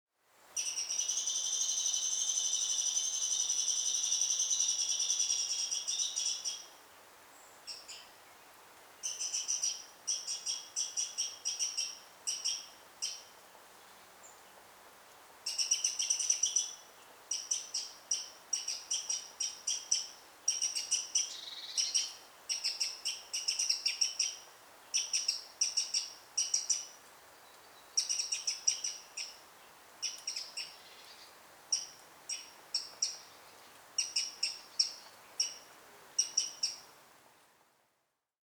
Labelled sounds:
Eurasian Wren (Troglodytes troglodytes)
- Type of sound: alarm call
- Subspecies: hyrcanus
- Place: Tovidarreh, Mazandaran Province, Iran
- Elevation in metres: 1400
- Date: 2022-04-19 17:40